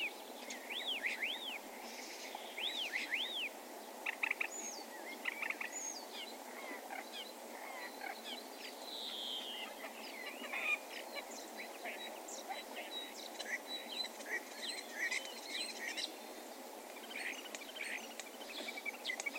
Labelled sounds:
Common Starling (Sturnus vulgaris)